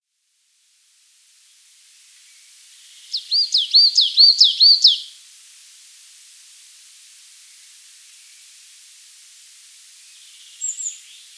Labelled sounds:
Coal Tit (Periparus ater)
- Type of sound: song
- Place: Frosta, Nord-Trøndelag, Norway
- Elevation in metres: 0
- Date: 2015-04-20 08:30
- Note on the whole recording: One individual creating two different patterns